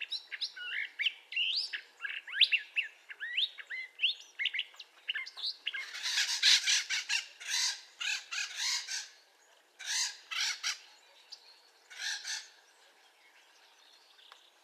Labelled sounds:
Curve-billed Thrasher (Toxostoma curvirostre)
- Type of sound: song